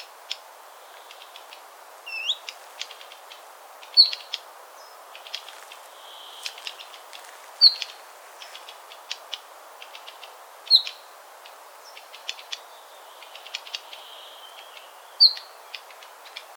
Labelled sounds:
Bluethroat (Luscinia svecica)